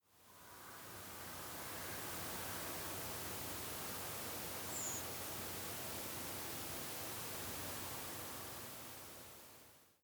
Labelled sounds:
Redwing (Turdus iliacus)
- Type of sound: flight call, migration call
- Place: Hochdorf / Eberdingen, Baden-Württemberg, Germany
- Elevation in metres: 360
- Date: 2017-03-04 00:35
- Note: Night migration